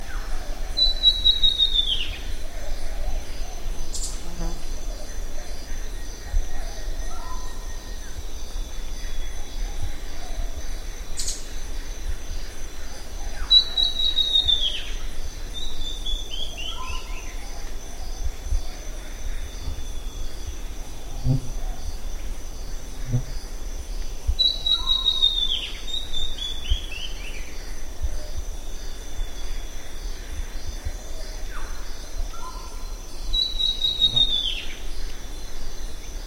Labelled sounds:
Southern Chestnut-tailed Antbird (Sciaphylax hemimelaena)
- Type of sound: call, song
- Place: Amazonia Lodge, Alto Madre de Dios, Peru
- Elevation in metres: 650
- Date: 2004-12-04 05:50
- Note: male and female song and calls; after playback; at 650 m above sea-level. Distance to observer: 20 m. Perch height: 0.5 m. Tape counter: 786